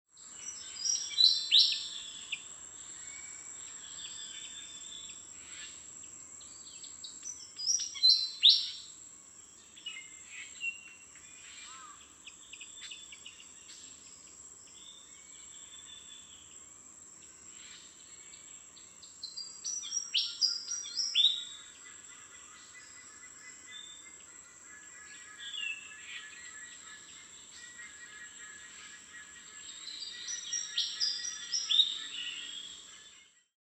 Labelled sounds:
Malaysian Pied Fantail (Rhipidura javanica)
- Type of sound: song
- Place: Kuala Selangor, Selangor., Malaysia
- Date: 2014-06-08 10:00